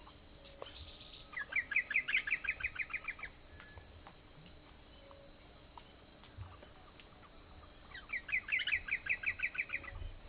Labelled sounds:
Dusky Antbird (Cercomacroides tyrannina)